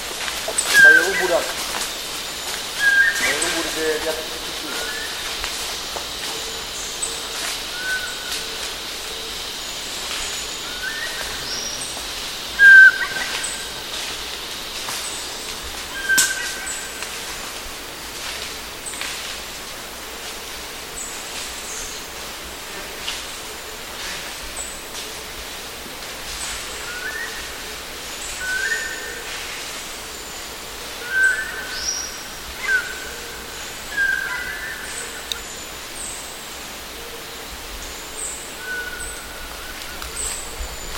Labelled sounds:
Sulawesi Hawk-Eagle (Nisaetus lanceolatus)
- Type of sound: call, flight call, song
- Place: Tangkoko Nature Reserve, Sulawesi, Indonesia
- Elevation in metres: 20
- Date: 2014-09-17 08:30